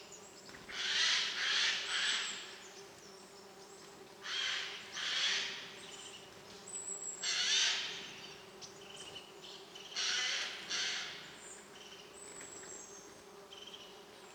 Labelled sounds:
Eurasian Jay (Garrulus glandarius)
- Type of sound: call